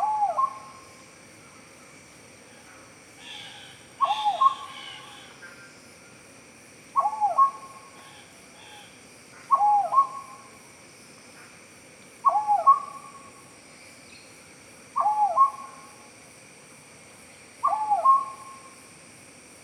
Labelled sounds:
New Guinea Friarbird (Philemon novaeguineae)
- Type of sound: song